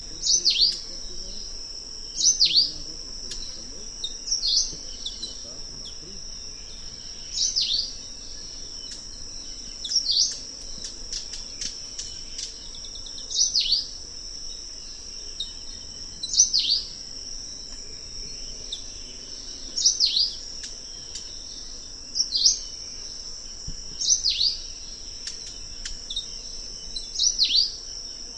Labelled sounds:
Lesser Greenlet (Pachysylvia decurtata)
- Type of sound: song
- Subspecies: dickermani
- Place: Mecayapan, Veracruz, Mexico
- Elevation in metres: 550
- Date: 2017-06-28 10:00